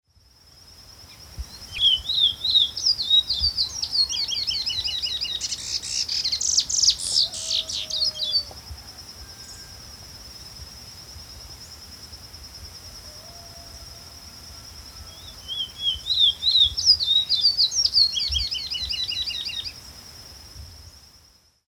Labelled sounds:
Thick-billed Seed Finch (Sporophila funerea)
- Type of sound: song
- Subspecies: aethiops
- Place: Santo Domingo: 'Tinalandia', Ecuador
- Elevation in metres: 1120